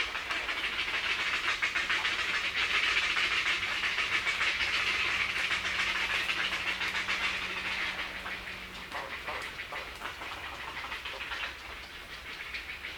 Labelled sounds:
Grey Heron (Ardea cinerea)